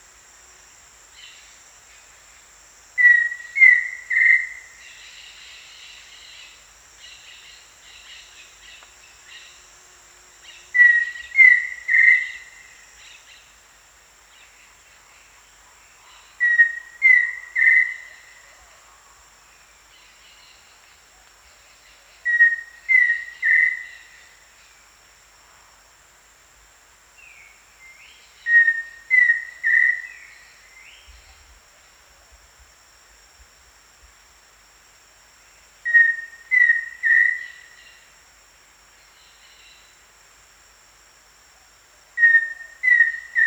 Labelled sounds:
Pheasant Cuckoo (Dromococcyx phasianellus)
- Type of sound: song